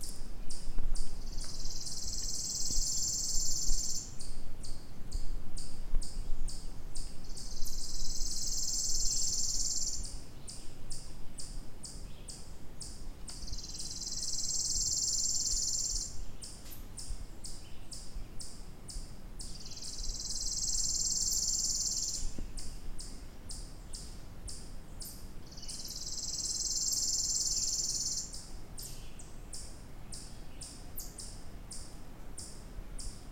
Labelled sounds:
Worm-eating Warbler (Helmitheros vermivorum)